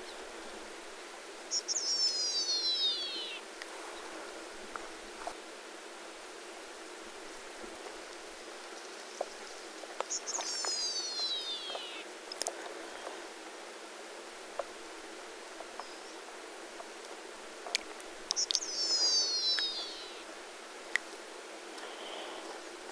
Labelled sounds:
Yellowish Pipit (Anthus lutescens)
- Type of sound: song